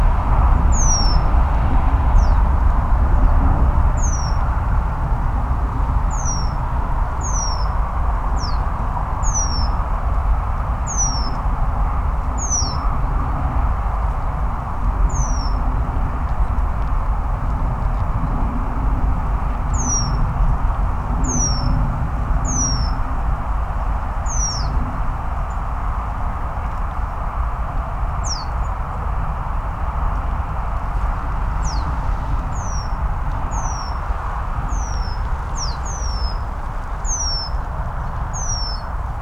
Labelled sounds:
Eurasian Penduline Tit (Remiz pendulinus)
- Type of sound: call
- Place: Ausgleichsfläche Fürholzen, Oberbayern, Bayern, Germany
- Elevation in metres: 460
- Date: 2018-11-04 10:00